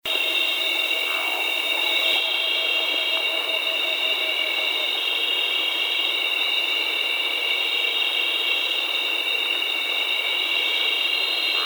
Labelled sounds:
Cloud-forest Screech Owl (Megascops marshalli)
- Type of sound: song
- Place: Abra de Maruncunca, Puno, Peru
- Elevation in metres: 2100
- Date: 2007-06-14 18:10
- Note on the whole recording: Natural song from unseen bird in second growth humid woodland along road. ID confirmed by Mark Robbins, who documented the species here in 2009